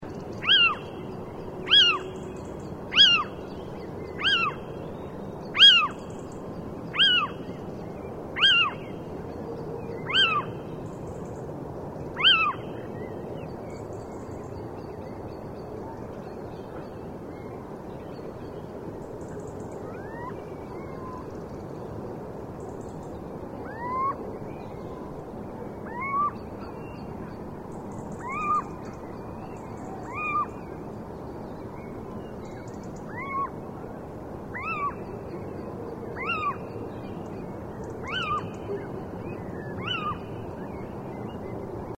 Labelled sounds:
Little Owl (Athene noctua)
- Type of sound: alarm call
- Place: Collbató, Baix Llobregat, Catalonia, Spain
- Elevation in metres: 400
- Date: 2016-03-11 20:29